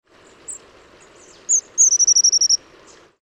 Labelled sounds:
Long-tailed Tit (Aegithalos caudatus)
- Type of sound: alarm call
- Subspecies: caudatus
- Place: Gmina Olsztynek (near Swaderki), olsztyński, warmińsko-mazurskie, Poland
- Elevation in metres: 140
- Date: 2020-02-01 14:30